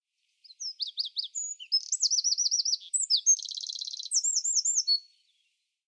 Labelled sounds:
Eurasian Wren (Troglodytes troglodytes)
- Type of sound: song
- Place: Perros-Guirec, Côtes-d'Armor, Bretagne, France
- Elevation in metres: 10
- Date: 2016-04-03 11:22